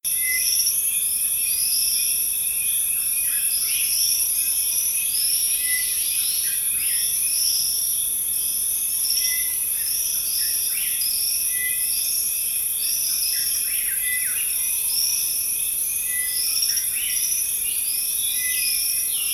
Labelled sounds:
Dark Batis (Batis crypta)
- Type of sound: call
- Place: Kisinga Rugaro Forest Reserve (aka - Kisinga Lugano), Tanzania
- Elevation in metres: 2160
- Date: 1992-02-08 06:22
- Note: A soft single call - that's the Batis (around a frequency of 2K) which has this subdue call-song. Spot-throat (Modulatrix) towards the end